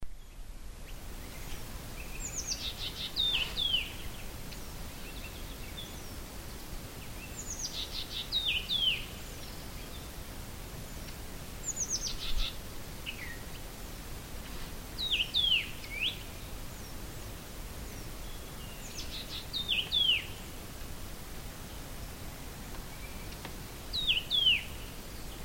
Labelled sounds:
Grey Tit (Melaniparus afer)
- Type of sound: song
- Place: Camdeboo National Park, Eastern Cape, South Africa
- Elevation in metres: 800
- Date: 2014-04-30 09:00